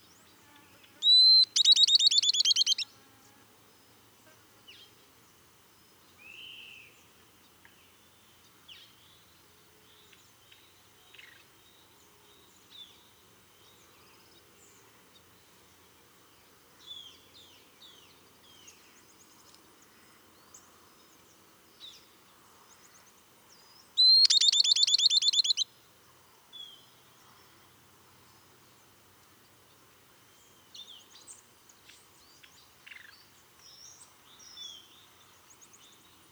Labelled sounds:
Southern Beardless Tyrannulet (Camptostoma obsoletum)
- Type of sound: song